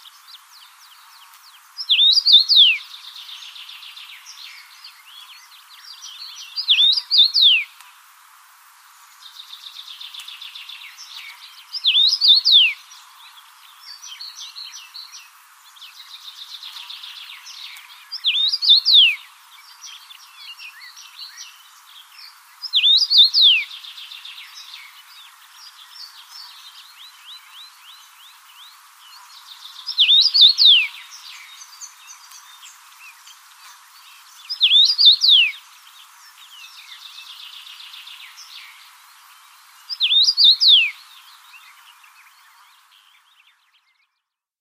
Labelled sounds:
Common Rosefinch (Carpodacus erythrinus)
- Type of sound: song